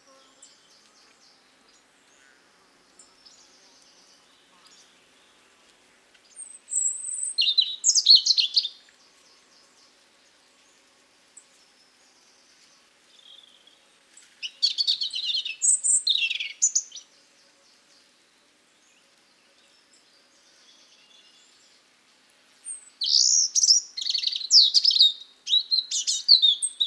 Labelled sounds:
European Robin (Erithacus rubecula)
- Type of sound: song